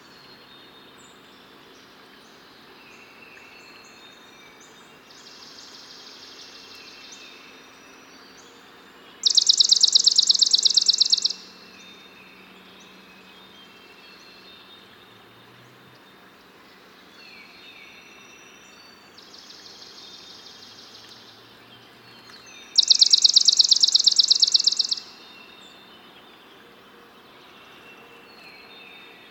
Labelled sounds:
Swamp Sparrow (Melospiza georgiana)
- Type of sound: song